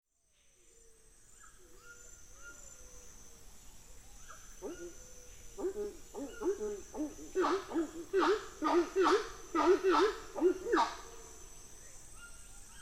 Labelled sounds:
Horned Screamer (Anhima cornuta)
- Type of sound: song
- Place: Cocha Torta, Cocha Cashu Research Station, Manu National Park, Peru
- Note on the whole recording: second part of recording of same birds overhead